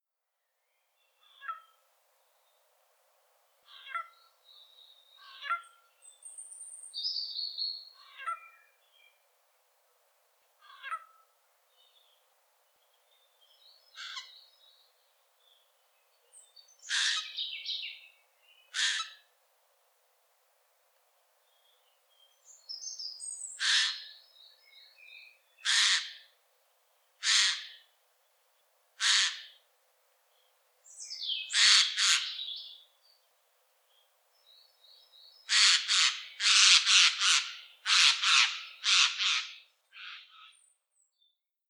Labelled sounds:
Eurasian Jay (Garrulus glandarius)
- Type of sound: song
- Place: Neubois, Bas-Rhin, Grand Est, France
- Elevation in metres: 600
- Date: 2016-05-06 12:15